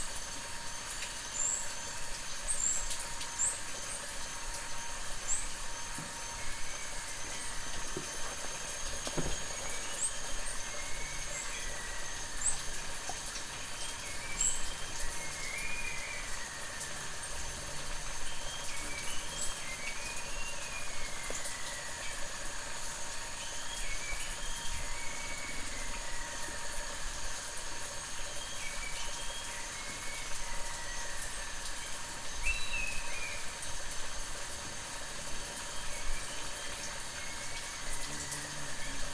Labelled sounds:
Visayan Rhabdornis (Rhabdornis rabori)
- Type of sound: masl approx call